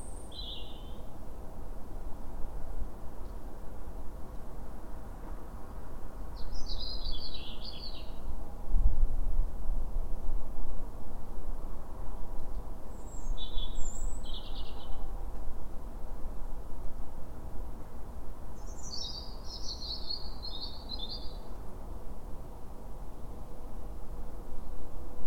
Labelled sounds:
European Robin (Erithacus rubecula)